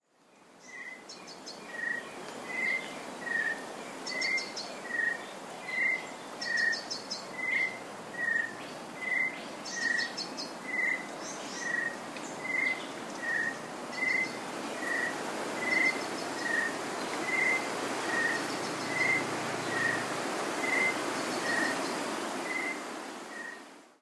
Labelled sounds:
Red-capped Robin-Chat (Cossypha natalensis)
- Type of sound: call
- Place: Gwalagwala Trail, St Lucia, KwaZulu-Natal, South Africa
- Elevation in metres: 20
- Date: 2016-11-28 06:00
- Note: No post-filtering. Habitat: heavily wooded nr. estuary. Overcast and windy day